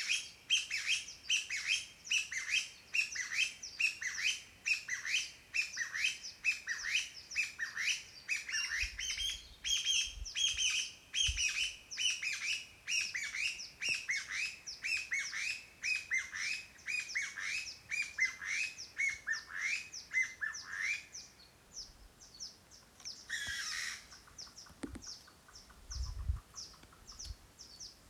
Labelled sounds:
Chinese Bamboo Partridge (Bambusicola thoracicus)